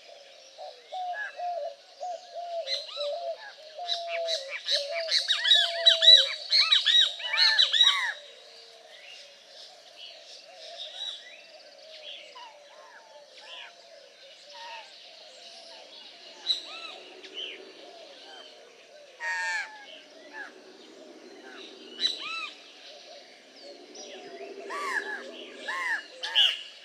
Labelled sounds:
Cassin's Kingbird (Tyrannus vociferans)
- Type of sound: call